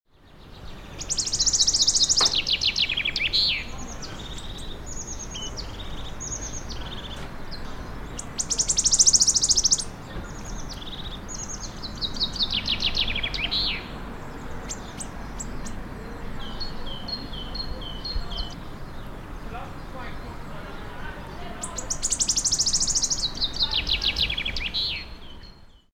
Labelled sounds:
Wood Warbler (Phylloscopus sibilatrix)
- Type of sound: song
- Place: Delta de la Dranse, Haute-Savoie, France
- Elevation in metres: 380
- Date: 2013-05-02